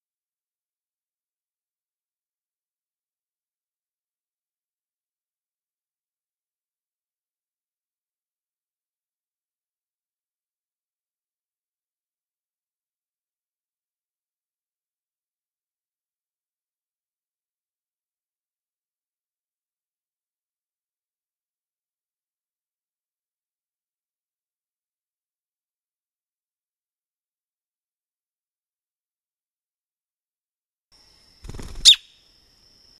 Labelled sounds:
Immaculate Antbird (Myrmeciza immaculata)
- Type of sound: Calls in hand